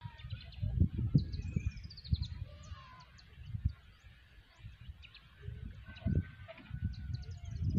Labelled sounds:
Marico Sunbird (Cinnyris mariquensis)
- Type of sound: call
- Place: Mandegee farm, oloitoktok, Kenya
- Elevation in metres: 1500
- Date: 2020-09-14
- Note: a female responding in the background